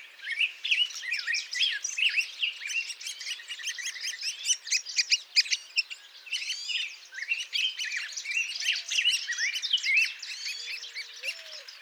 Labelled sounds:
Black-headed Grosbeak (Pheucticus melanocephalus)
- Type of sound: song